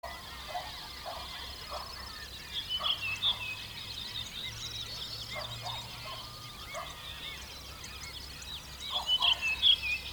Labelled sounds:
Redwing (Turdus iliacus)
- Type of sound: song
- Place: Zapolyarnyy rayon, Nenetskiy, Russian Federation
- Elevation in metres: 0
- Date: 2017-06-22 23:30